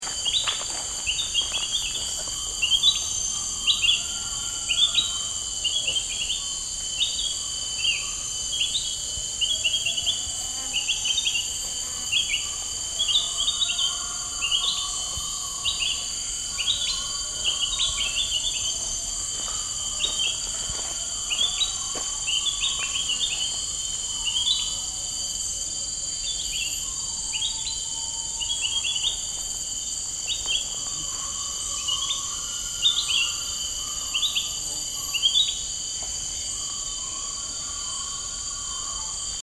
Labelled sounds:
Spectacled Bulbul (Ixodia erythropthalmos)
- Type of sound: song
- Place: Johor, Panti Forest Reserve, Bunker Trail, Malaysia
- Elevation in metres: 50
- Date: 2018-05-28 10:50